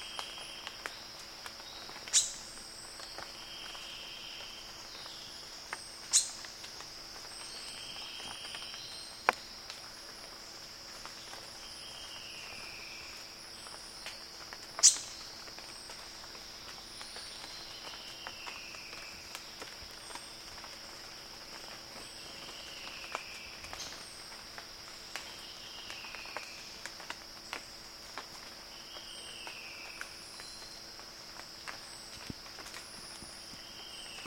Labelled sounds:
Mindanao Blue Fantail (Rhipidura superciliaris)
- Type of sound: call